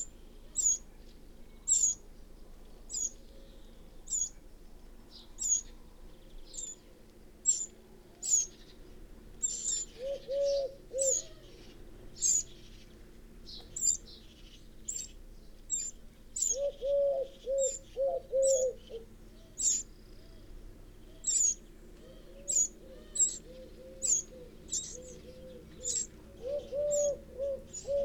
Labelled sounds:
Eurasian Wren (Troglodytes troglodytes)
- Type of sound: call